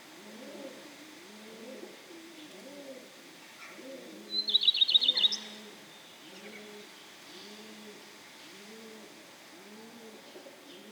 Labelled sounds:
Common Redstart (Phoenicurus phoenicurus)